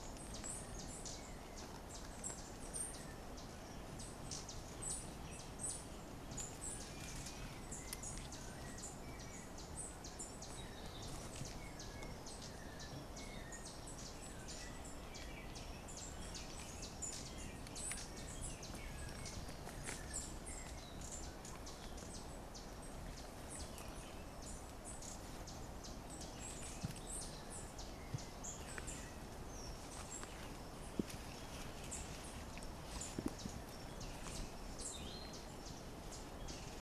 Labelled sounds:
Buff-thighed Puffleg (Haplophaedia assimilis)
- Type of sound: call